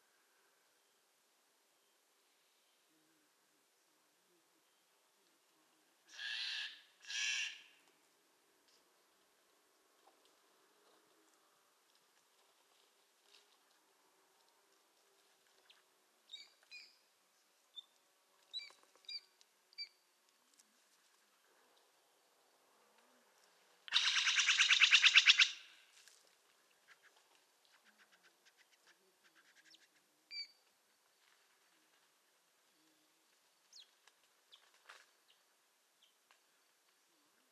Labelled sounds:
Steller's Jay (Cyanocitta stelleri)
- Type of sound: call